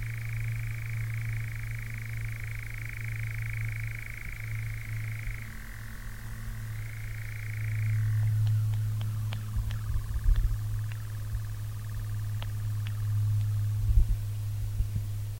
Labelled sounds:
European Nightjar (Caprimulgus europaeus)
- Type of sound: song